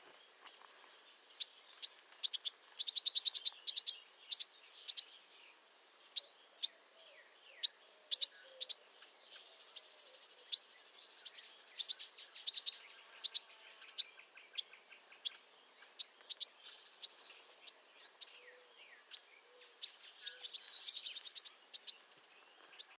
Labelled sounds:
Lucy's Warbler (Leiothlypis luciae)
- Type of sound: begging call